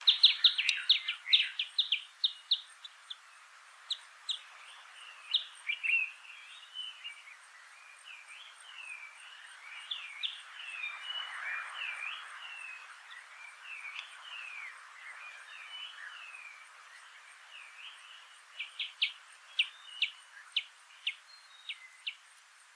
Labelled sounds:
Carmelite Sunbird (Chalcomitra fuliginosa)
- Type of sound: call
- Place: Ouidah, Ouidah, Atlantique, Benin
- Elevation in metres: 10
- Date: 2014-03-29 07:00
- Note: In response to pishing. Low frequencies filtered out to remove roar of ocean surf. Recorded with Olympus LS-11 and Sennheiser ME67